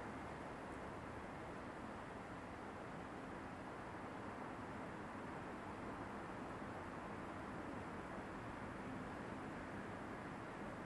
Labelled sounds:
Tawny Owl (Strix aluco)